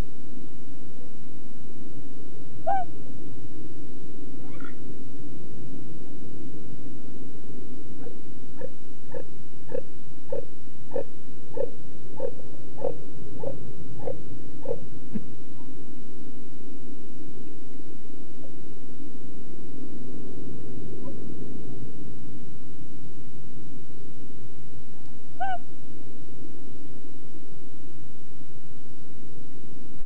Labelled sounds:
Whooper Swan (Cygnus cygnus)
- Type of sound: call